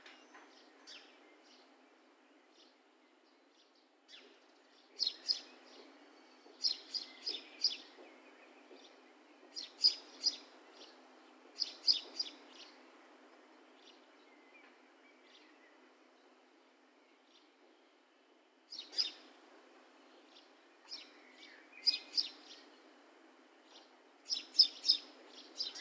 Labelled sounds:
House Sparrow (Passer domesticus)